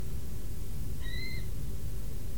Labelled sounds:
Little Grebe (Tachybaptus ruficollis)
- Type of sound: flight call, nocturnal flight call
- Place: Great Britain (near Hunmanby), North Yorkshire, England, United Kingdom
- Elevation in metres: 60
- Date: 2021-02-26 23:19